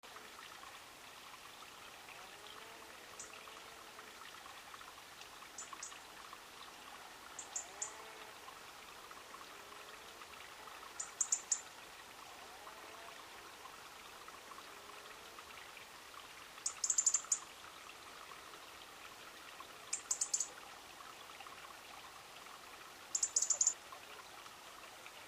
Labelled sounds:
European Robin (Erithacus rubecula)
- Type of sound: call
- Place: arroyo algarbe, hinojos, huelva, andalucía, Spain
- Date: 2015-12-10